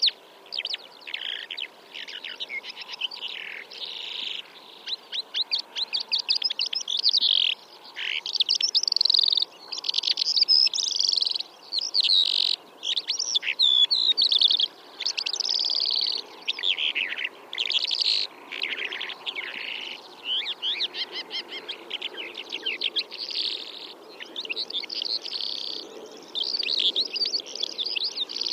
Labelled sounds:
Calandra Lark (Melanocorypha calandra)
- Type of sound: song